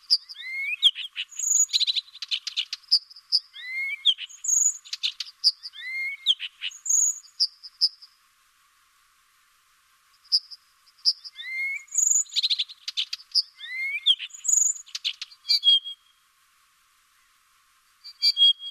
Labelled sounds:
Blyth's Reed Warbler (Acrocephalus dumetorum)
- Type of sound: song